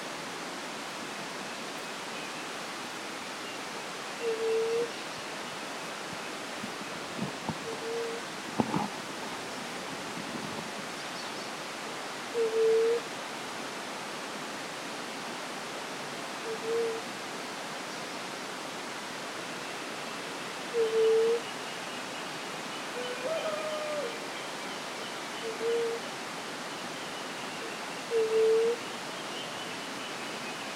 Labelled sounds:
White-tipped Dove (Leptotila verreauxi)